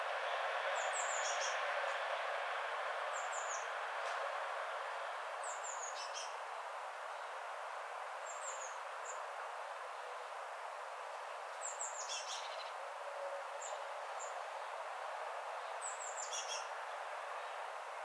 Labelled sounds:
Eurasian Blue Tit (Cyanistes caeruleus)
- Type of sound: call
- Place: Augsburg, Vogelmauer 13, Germany
- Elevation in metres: 480
- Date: 2016-01-25 11:00
- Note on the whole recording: "likely scolding -call" -- in neighbours-gardens -- sound was trapped -- from 2:43 it is Great Tit: "alarm call"